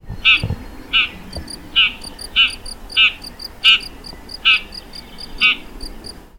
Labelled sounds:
Red-backed Shrike (Lanius collurio)
- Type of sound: call
- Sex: male
- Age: adult
- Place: Arrondissement du Blanc (near Saint-Michel-en-Brenne), Indre, Centre-Val de Loire, France
- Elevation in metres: 100
- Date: 2022-05-27 16:00